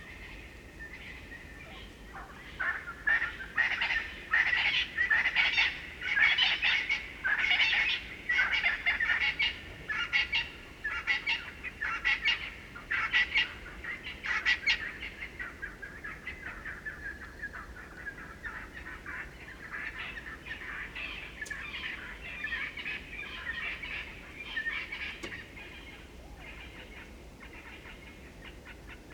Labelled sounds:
Natal Spurfowl (Pternistis natalensis)
- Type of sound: song